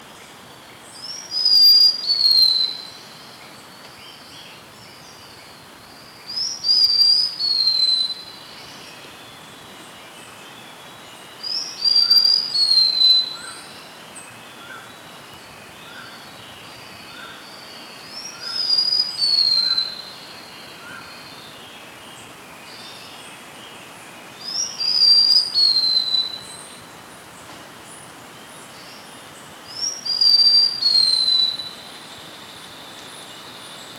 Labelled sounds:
Buff-breasted Mountain Tanager (Dubusia taeniata)
- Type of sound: song
- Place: Dinira National Park, Lara, Venezuela
- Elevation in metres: 2400
- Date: 2000-07-23 08:00
- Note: ID certainty 100%. (Archiv. tape 111 side B track 15 seq. A)